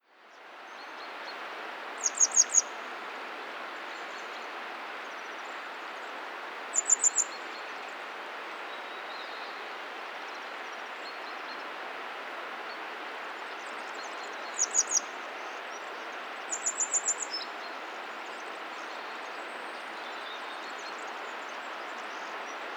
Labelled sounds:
Grey Wagtail (Motacilla cinerea)
- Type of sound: song
- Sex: male
- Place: Mercantour National Park (near Breil-sur-Roya), Alpes-Maritimes, Provence-Alpes-Côte d'Azur, France
- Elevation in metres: 280
- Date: 2015-04-05 13:30
- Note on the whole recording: High pass filter (3000Hz, 6dB)